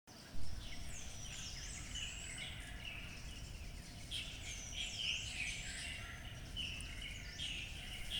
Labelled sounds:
Yellow-browed Warbler (Phylloscopus inornatus)
- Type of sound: song
- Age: adult
- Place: Shanghai, Shanghai, China
- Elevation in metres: 10
- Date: 2022-05-01 05:44